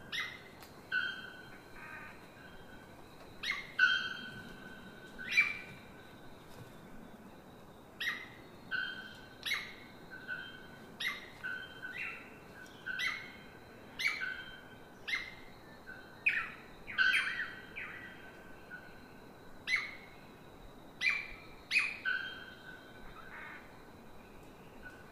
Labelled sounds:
Bare-throated Bellbird (Procnias nudicollis)
- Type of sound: song